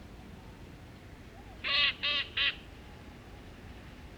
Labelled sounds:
Eurasian Teal (Anas crecca)
- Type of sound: call
- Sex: female
- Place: Radonvilliers, Aube, Grand Est, France
- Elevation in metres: 140
- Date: 2022-01-01 06:30